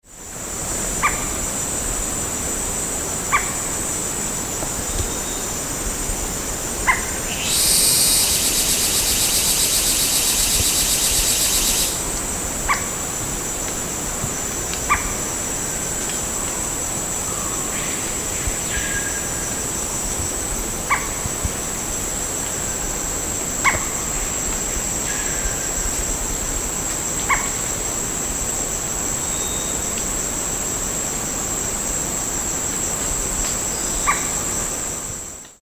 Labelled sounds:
Pompadour Cotinga (Xipholena punicea)
- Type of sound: call?
- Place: Allpahuayo-Mishana Reserve, Peru
- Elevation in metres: 120
- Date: 2011-07-31 10:37
- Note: Not seen. Canopy of varillal